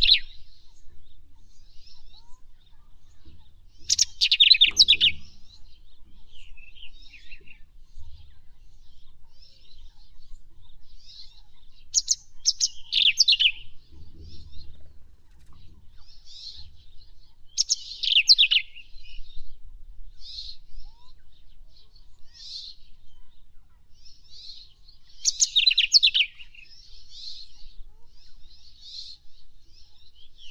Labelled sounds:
Pied Wheatear (Oenanthe pleschanka)
- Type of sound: song